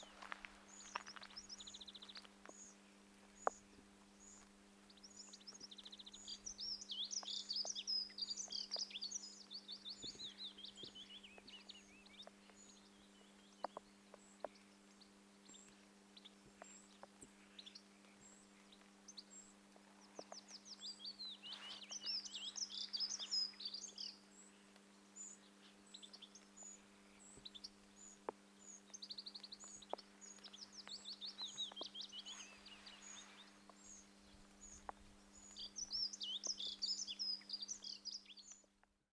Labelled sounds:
Dunnock (Prunella modularis)
- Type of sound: song